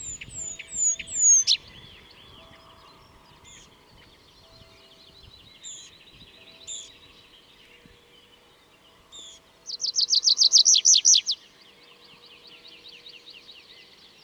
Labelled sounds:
Tree Pipit (Anthus trivialis)